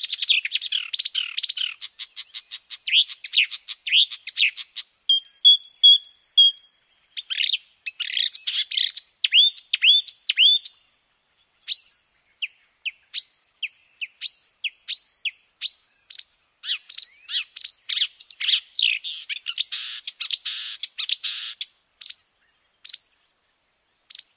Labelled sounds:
Marsh Warbler (Acrocephalus palustris)